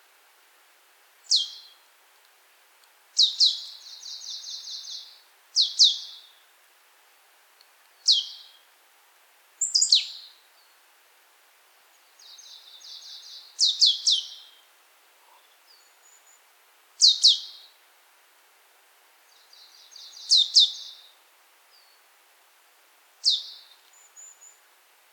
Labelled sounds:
Marsh Tit (Poecile palustris)
- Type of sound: call, song
- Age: adult
- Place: Düns, Bezirk Feldkirch, Vorarlberg, Austria
- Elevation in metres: 650
- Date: 2021-02-05 14:05
- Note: same as XC620738 but + Highpass Filter 1000Hz 6db + Rauschminderung